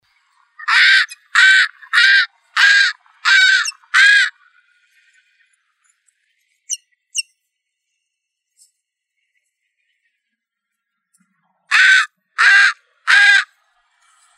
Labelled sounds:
Striated Caracara (Phalcoboenus australis)
- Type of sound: call
- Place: The Neck, Saunders Island, Falklands, United Kingdom
- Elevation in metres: 8
- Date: 2011-12-11 15:32
- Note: Immature